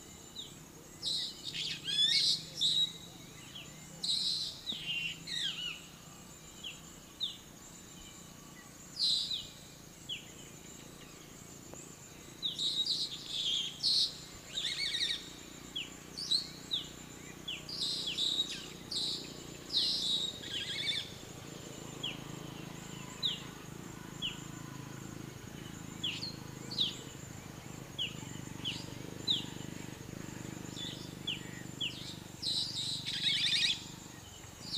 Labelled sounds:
Senegal Parrot (Poicephalus senegalus)
- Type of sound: call
- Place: Bissikrima, Dabola Prefecture, Faranah, Guinea
- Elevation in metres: 500
- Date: 2022-06-20 08:00